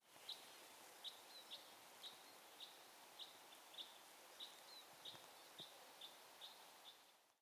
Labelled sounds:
Red Crossbill (Loxia curvirostra)
- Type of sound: flight call
- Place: Kanaküla, Saarde Parish, Pärnu maakond, Estonia
- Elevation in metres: 50
- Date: 2020-03-23 07:00
- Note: N11